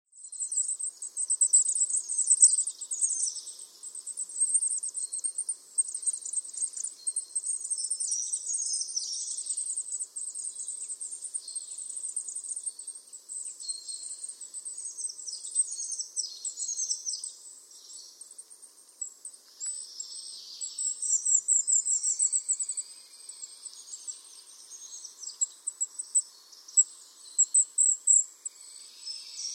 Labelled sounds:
Goldcrest (Regulus regulus)
- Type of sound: call, subsong
- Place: Tessenderlo, Limburg, Vlaanderen, Belgium
- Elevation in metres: 40
- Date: 2018-03-14 12:00